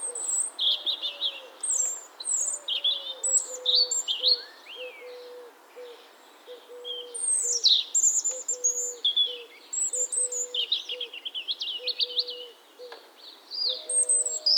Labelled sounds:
European Robin (Erithacus rubecula)
- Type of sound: song